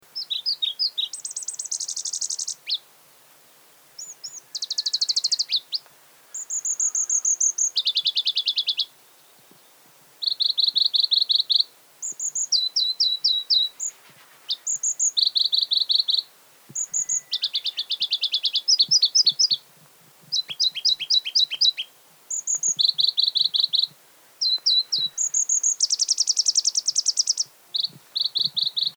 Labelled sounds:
Pallas's Leaf Warbler (Phylloscopus proregulus)
- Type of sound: song
- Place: Yuzhno-Sakhalinsk, gorod Yuzhno-Sakhalinsk, Sakhalinskaya oblast', Russian Federation
- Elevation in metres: 220
- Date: 2017-06-04 16:00